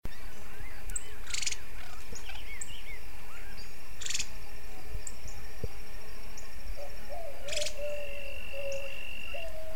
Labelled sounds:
Grey Thrasher (Toxostoma cinereum)
- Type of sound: call
- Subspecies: cinereum
- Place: El Salto, near Todos Santos, Baja Sur, Mexico
- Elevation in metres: 400
- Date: 2007-03-14 19:00
- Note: GPS 23° 32.67S7’ 110° 05.798’